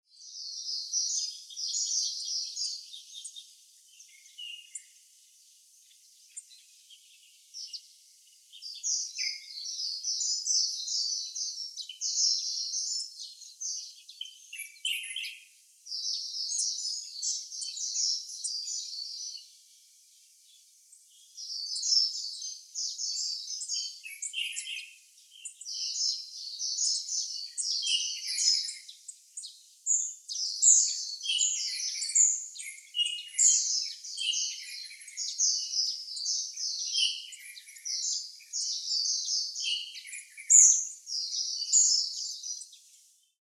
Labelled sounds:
Yellow-browed Bunting (Emberiza chrysophrys)
- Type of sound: call
- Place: Tianlin Community, Shanghai, China
- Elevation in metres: 10
- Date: 2021-05-01 05:30